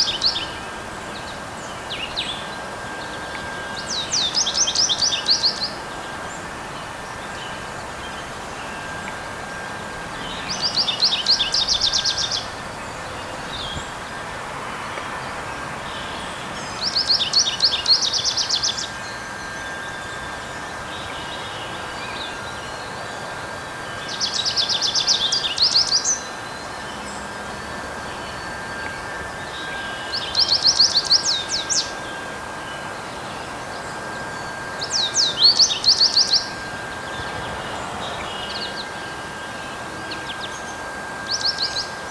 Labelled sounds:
American Goldfinch (Spinus tristis)
- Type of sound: song